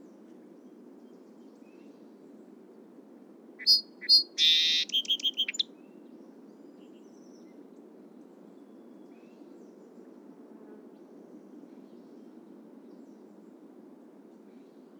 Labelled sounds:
Song Sparrow (Melospiza melodia)
- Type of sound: song